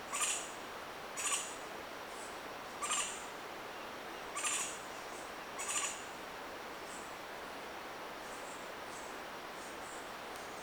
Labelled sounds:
Crimson-crested Woodpecker (Campephilus melanoleucos)